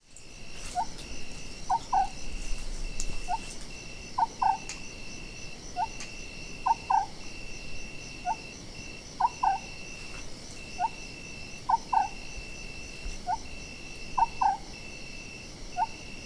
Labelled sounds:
Oriental Scops Owl (Otus sunia)
- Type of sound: call
- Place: Pune (near Kolambi), Pune Division, Maharashtra, India
- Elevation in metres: 800
- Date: 2022-02-22 22:00